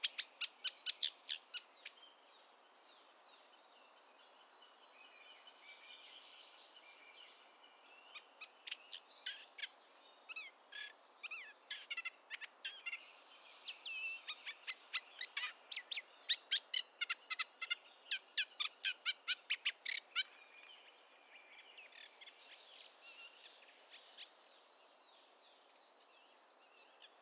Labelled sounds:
Eurasian Reed Warbler (Acrocephalus scirpaceus)
- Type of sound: song